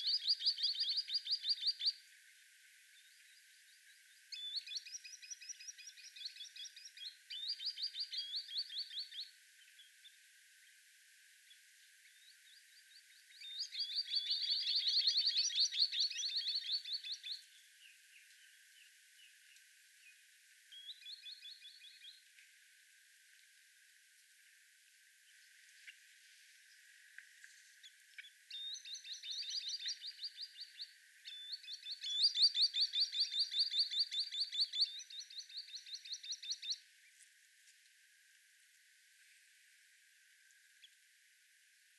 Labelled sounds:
Green Sandpiper (Tringa ochropus)
- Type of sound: call